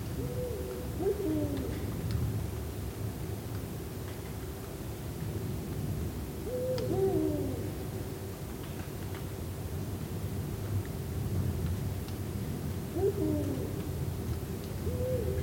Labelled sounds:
Eurasian Eagle-Owl (Bubo bubo)
- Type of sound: song